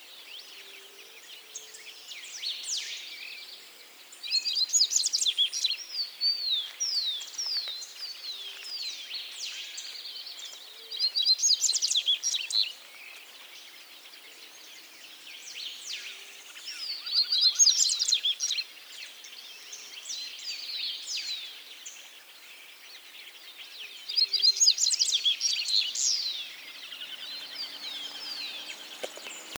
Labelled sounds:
Double-collared Seedeater (Sporophila caerulescens)
- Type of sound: song